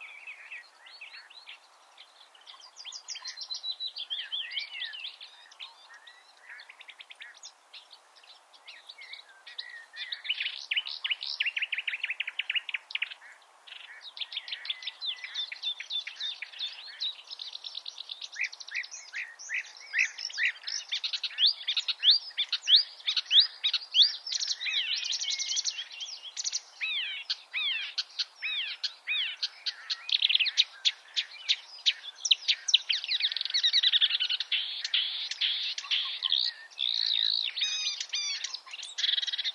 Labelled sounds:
Marsh Warbler (Acrocephalus palustris)
- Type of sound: song